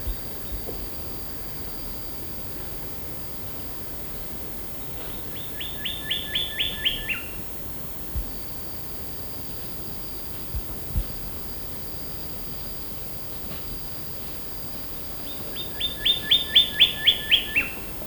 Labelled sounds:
Mangrove Whistler (Pachycephala cinerea)
- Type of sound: song